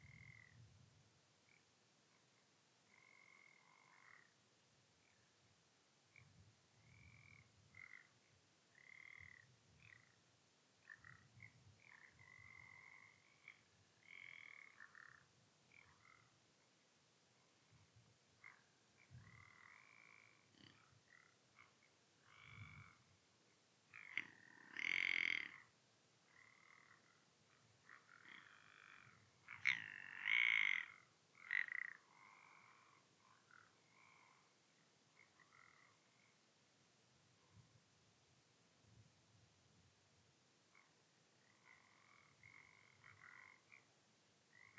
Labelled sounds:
Rock Ptarmigan (Lagopus muta)